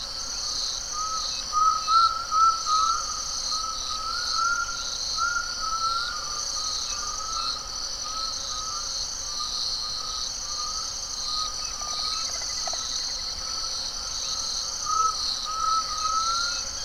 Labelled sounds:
Undulated Tinamou (Crypturellus undulatus)
- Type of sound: song
- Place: Pantanal, Porto Jofre area, Mato Grosso, Brazil
- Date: 2005-07-28 17:00
- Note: ID certainty 100%. (Archiv. tape 377 side A track 5 seq. A)